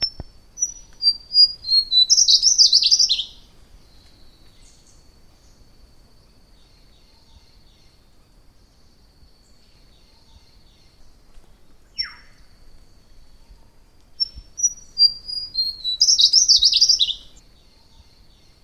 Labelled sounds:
Slaty-bellied Tesia (Tesia olivea)
- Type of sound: song
- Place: Namsang Road, Joypur Reserve Forest, Dehing Patkai Wildlife Sanctuary, Assam, India
- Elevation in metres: 250
- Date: 2010-11-22 08:30
- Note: Common in the undergrowth along Namsang Road